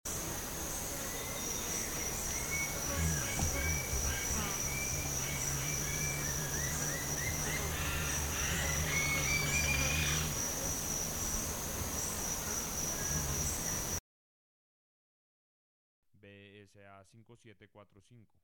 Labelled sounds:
Bronzy Jacamar (Galbula leucogastra)
- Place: PNN Chiribiquete, cunaré- Amú, Colombia
- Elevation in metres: 350
- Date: 2001-01-02